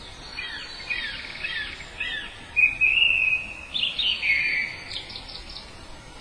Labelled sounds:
Song Thrush (Turdus philomelos)
- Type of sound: dawn song
- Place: Cadzand, Sluis, Zeeland, Netherlands
- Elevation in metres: 0
- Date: 2014-03-02 06:00
- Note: Habitat: large deciduous still leafless trees in rural area in s-w corner of Zeeuws-Vlaanderen, The Netherlands. Canal nearby. Part of dawn chorus. Thanks to Martin Billard for help with ID